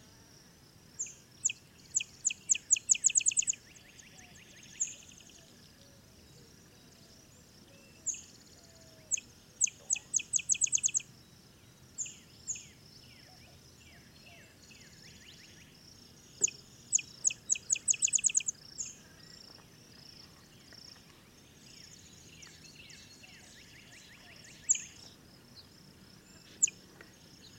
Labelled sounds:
Rufous-winged Sparrow (Peucaea carpalis)
- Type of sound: song